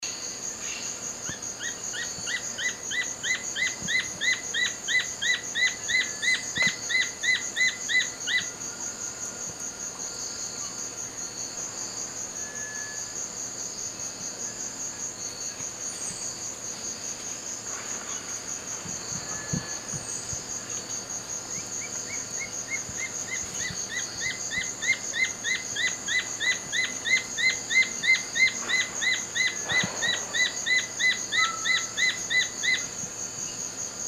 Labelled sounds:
Rufous-capped Nunlet (Nonnula ruficapilla)
- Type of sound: song
- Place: Serra dos Carajás, PA, Brazil
- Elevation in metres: 200
- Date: 2008-09-09 16:30
- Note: answer to playback